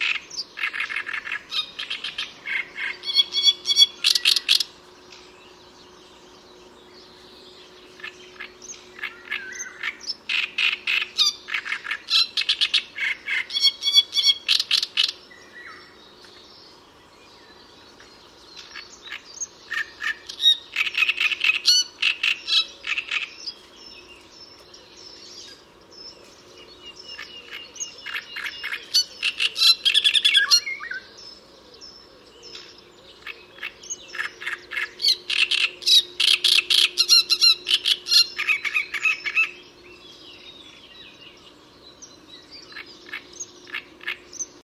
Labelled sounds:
Great Reed Warbler (Acrocephalus arundinaceus)
- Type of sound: song